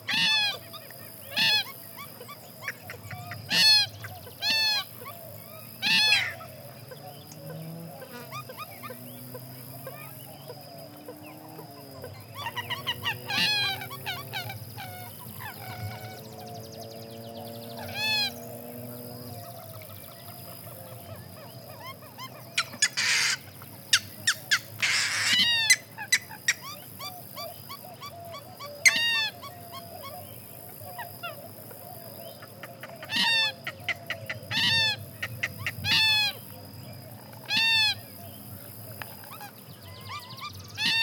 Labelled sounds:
Purple Gallinule (Porphyrio martinica)
- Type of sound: call